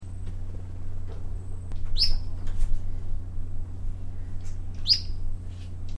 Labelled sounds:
La Sagra's Flycatcher (Myiarchus sagrae)
- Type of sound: call
- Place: Andros, Bahamas
- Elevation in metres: 0
- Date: 2010-04-27